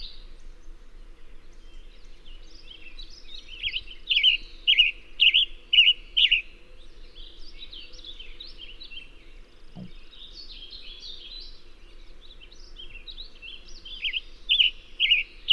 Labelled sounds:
Western Tanager (Piranga ludoviciana)
- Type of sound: song